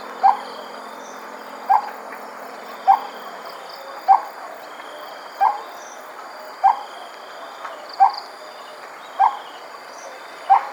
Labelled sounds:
Coppersmith Barbet (Psilopogon haemacephalus)
- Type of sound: call